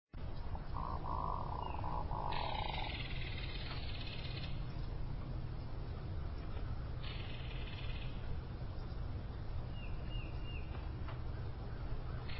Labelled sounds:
Hooded Merganser (Lophodytes cucullatus)
- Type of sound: call
- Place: Skidaway Island, Chatham County, GA USA, United States
- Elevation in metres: 6
- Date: 2007-12-08
- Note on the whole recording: Associated with head bobbing in males